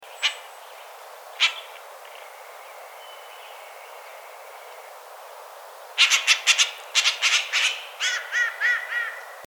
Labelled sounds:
Canada Jay (Perisoreus canadensis)
- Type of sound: call
- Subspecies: capitalis
- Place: Kebler Pass, Gunnison Co., Colorado, United States
- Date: 2007-07-05 12:30